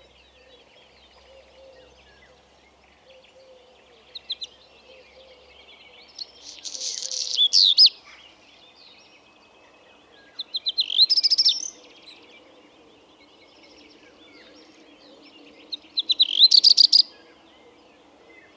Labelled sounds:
Black Redstart (Phoenicurus ochruros)
- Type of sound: song